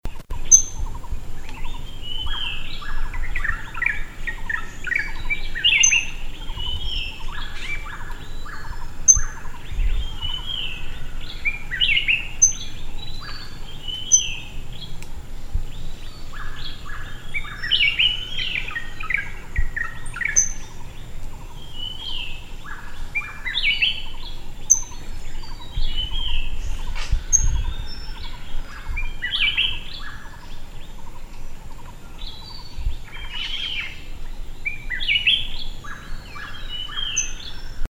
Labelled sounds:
Pale-legged Leaf Warbler (Phylloscopus tenellipes)
- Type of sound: call
- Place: Seima Biodiversity Conservation Area - ONP Trail, Cambodia
- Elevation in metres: 150
- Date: 2012-03-19 10:40